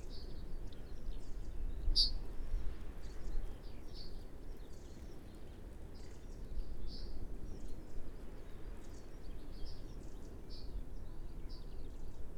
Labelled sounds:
Yellowhammer (Emberiza citrinella)
- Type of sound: call